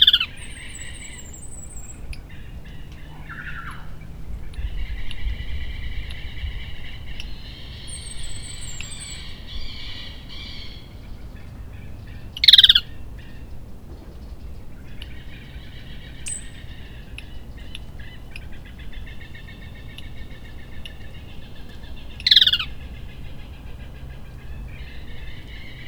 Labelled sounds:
Magellanic Tapaculo (Scytalopus magellanicus)